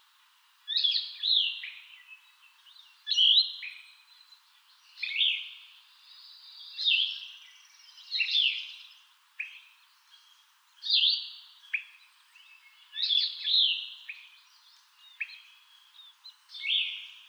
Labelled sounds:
Cassin's Vireo (Vireo cassinii)
- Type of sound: song